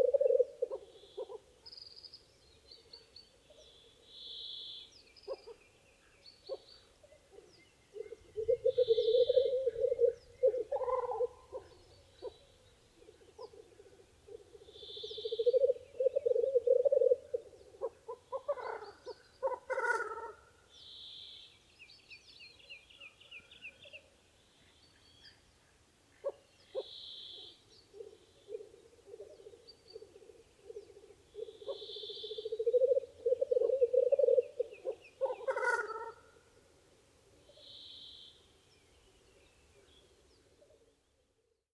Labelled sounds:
Black Grouse (Lyrurus tetrix)
- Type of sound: song